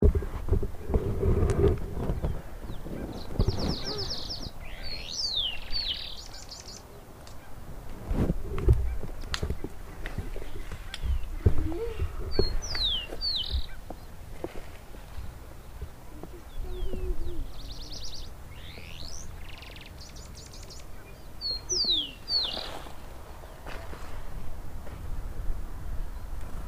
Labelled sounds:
Band-tailed Seedeater (Catamenia analis)
- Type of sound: song
- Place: Abra Pampa, Cochinoca, Jujuy Province, Argentina
- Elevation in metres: 3500
- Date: 2013-01-20 12:00